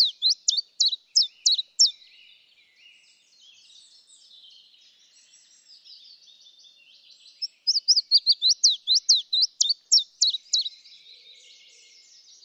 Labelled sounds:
Common Chiffchaff (Phylloscopus collybita)